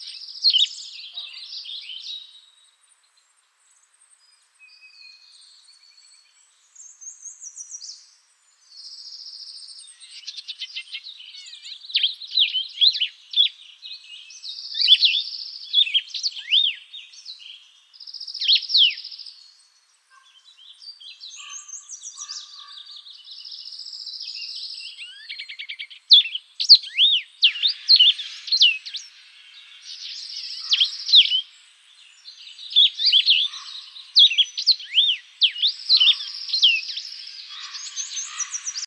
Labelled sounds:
Cassin's Vireo (Vireo cassinii)